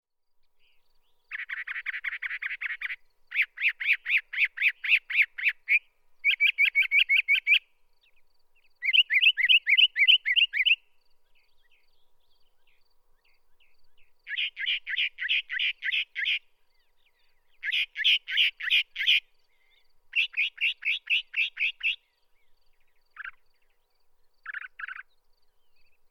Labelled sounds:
Northern Mockingbird (Mimus polyglottos)
- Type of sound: song
- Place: Stateline Road, Rodeo, New Mexico, United States
- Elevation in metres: 1260
- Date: 2008-07-13 08:06